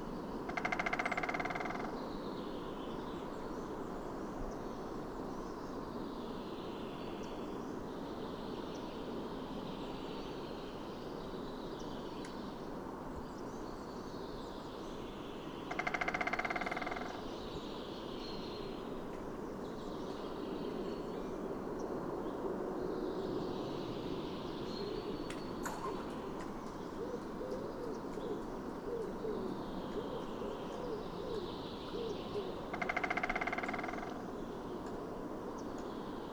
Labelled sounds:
White-backed Woodpecker (Dendrocopos leucotos)
- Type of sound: drumming